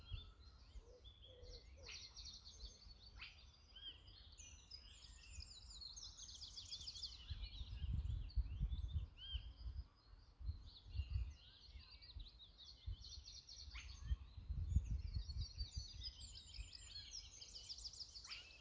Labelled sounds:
Spotted Crake (Porzana porzana)
- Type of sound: song
- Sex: male
- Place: Vallensgårds Mose, Aakirkeby, Bornholm, Denmark
- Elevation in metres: 74
- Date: 2023-04-25 05:38
- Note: Sound file is an extraction from a video recording. Cut off beginning and end of recording, else no editing